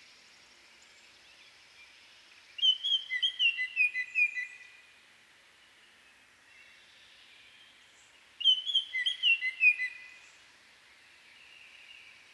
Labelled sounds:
Baltimore Oriole (Icterus galbula)
- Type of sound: song